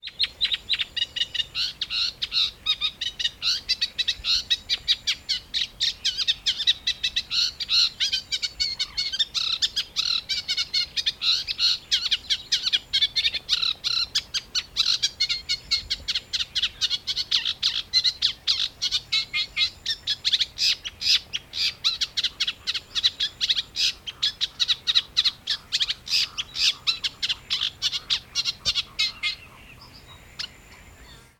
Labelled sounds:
Eurasian Reed Warbler (Acrocephalus scirpaceus)
- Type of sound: song
- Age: adult
- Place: Mantua, Province of Mantua, Lombardy, Italy
- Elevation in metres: 20
- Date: 2021-06-12 10:30